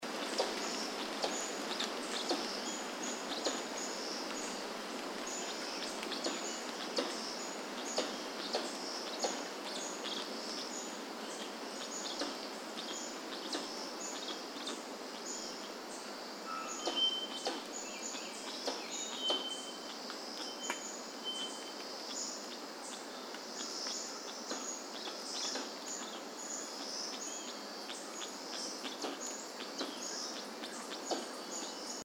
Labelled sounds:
Black Guan (Chamaepetes unicolor)
- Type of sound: call
- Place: Santa Elena Reserve, Guanacaste, Costa Rica
- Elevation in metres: 1700
- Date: 2013-05-28 13:50
- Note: calls by disturbed bird